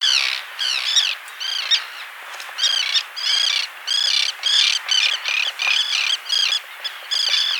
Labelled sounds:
Common Tern (Sterna hirundo)
- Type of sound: call, flight call
- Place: Vic-la-Gardiole, Hérault, Occitanie, France
- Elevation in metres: 0
- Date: 2017-04-22 08:00